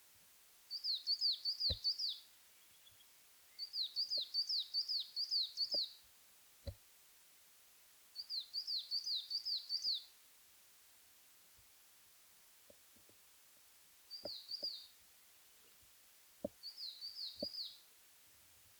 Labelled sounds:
Coal Tit (Periparus ater)
- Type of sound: song
- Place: Gmina Krynica-Zdrój (near Krynica-Zdrój), nowosądecki, Małopolskie, Poland
- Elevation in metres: 850
- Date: 2021-03-14 08:30